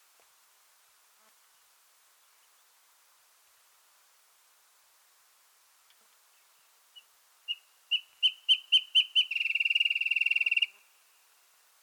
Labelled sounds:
Wrentit (Chamaea fasciata)
- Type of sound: song